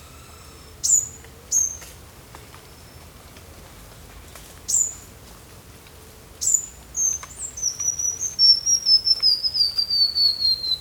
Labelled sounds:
White-rimmed Warbler (Myiothlypis leucoblephara)